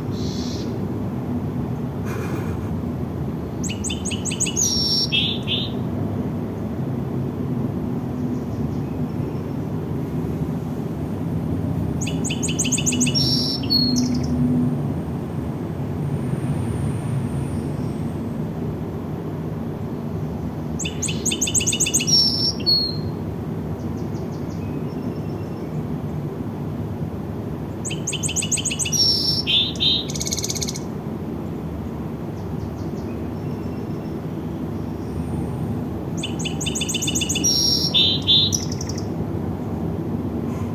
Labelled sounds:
Song Sparrow (Melospiza melodia)
- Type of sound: song